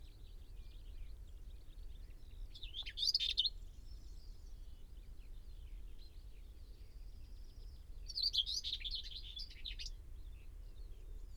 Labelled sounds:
Common Whitethroat (Curruca communis)
- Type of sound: song
- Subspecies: communis
- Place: Ryedale District (near West Heslerton), North Yorkshire, England, United Kingdom
- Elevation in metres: 170
- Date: 2021-06-04 06:54